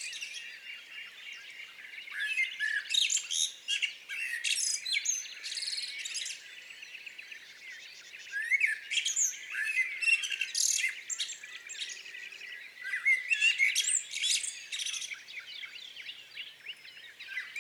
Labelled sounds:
Common Blackbird (Turdus merula)
- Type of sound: song